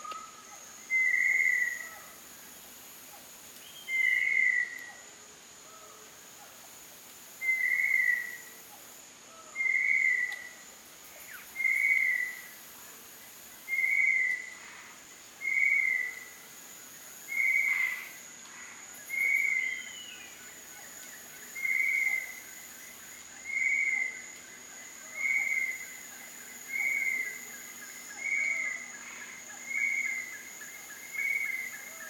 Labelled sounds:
Little Tinamou (Crypturellus soui)
- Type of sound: song